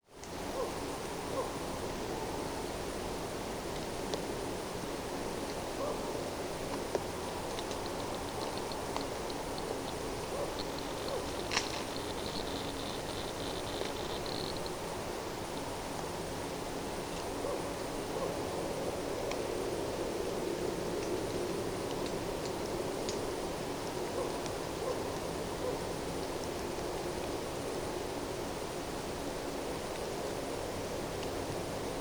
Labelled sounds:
Ural Owl (Strix uralensis)
- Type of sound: alarm call
- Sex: female
- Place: Östervålaområdet, Uppland, Sweden
- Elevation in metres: 60
- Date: 2022-08-24 21:22
- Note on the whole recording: What I presume is an owl is heard throughout the recording, and that is one of the mysteries. Heard at its clearest 00:53.4 There may be a second owl heard faintly at the very end 01:33.7